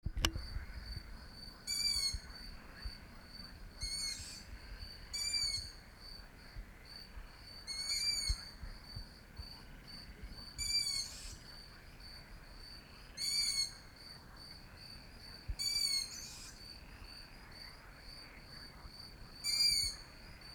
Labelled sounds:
Long-eared Owl (Asio otus)
- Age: juvenile
- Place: Schötz, Luzern, Switzerland
- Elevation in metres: 500
- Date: 2019-06-17 22:30
- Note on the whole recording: 3 juv. in the same tree in a hedgerow beween agricultural land and swamp (protected zone). One of the juv. with an uncommon quiet hissing call which remembers to a juvenile Strix aluco